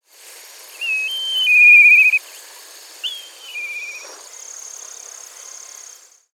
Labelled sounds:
Black Kite (Milvus migrans)
- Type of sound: song
- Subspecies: affinis
- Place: Karumba, Carpentaria Shire, Queensland, Australia
- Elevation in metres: 0
- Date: 2022-02-03 07:00